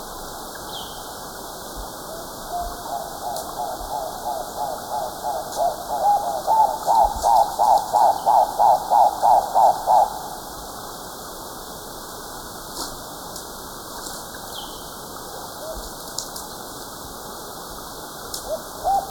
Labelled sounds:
Livingstone's Turaco (Tauraco livingstonii)
- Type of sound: song